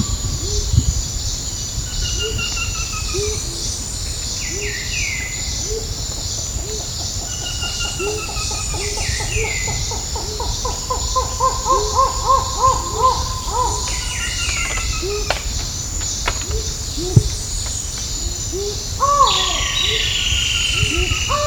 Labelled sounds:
Collared Forest Falcon (Micrastur semitorquatus)
- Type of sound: dawn song